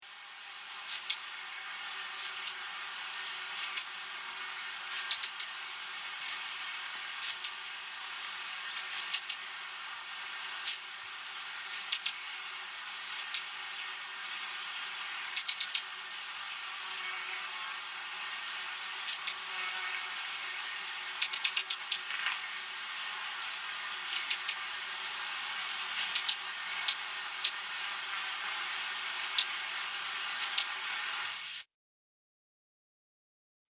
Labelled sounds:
Slaty-blue Flycatcher (Ficedula tricolor)
- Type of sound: call
- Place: Uttaranchal Pradesh, India